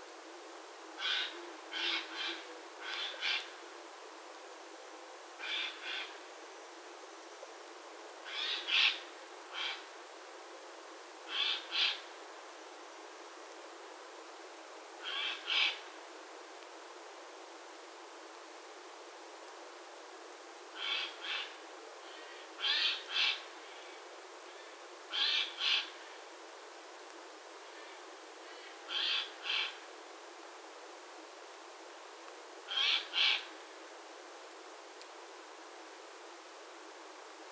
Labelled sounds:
Eurasian Jay (Garrulus glandarius)
- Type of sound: call